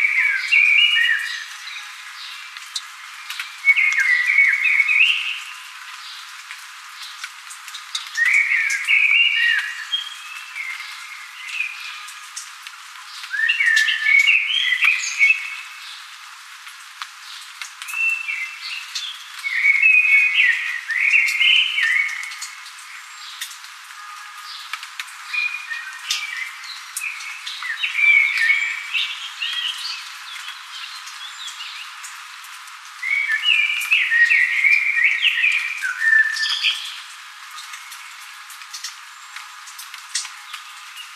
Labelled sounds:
Common Blackbird (Turdus merula)
- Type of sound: song